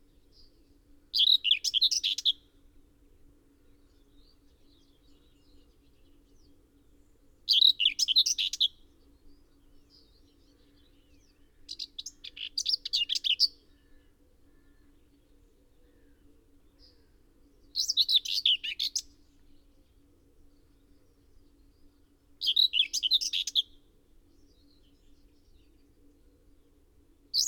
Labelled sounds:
Common Whitethroat (Curruca communis)
- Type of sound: song